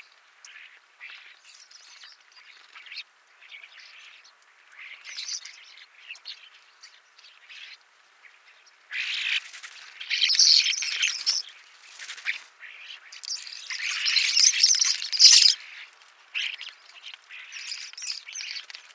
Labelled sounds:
Common Starling (Sturnus vulgaris)